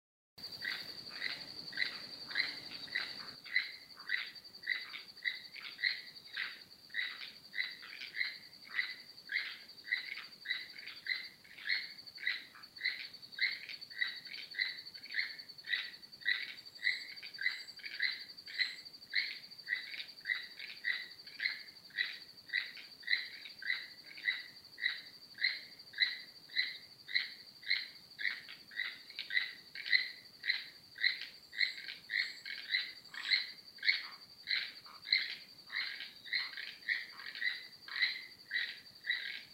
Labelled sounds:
Keel-billed Toucan (Ramphastos sulfuratus)
- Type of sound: song
- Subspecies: sulfuratus
- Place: Felipe Carillo, Quintana Roo, Mexico
- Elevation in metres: 0
- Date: 2015-04-25 17:30